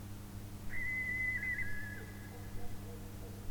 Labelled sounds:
Western Barn Owl (Tyto alba)
- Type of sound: call, nocturnal flight call
- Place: Ambazac, Haute-Vienne, Nouvelle-Aquitaine, France
- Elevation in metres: 360
- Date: 2021-04-12 22:20